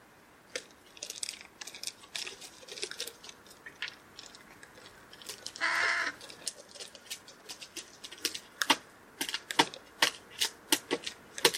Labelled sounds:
Hooded Crow (Corvus cornix)
- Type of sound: call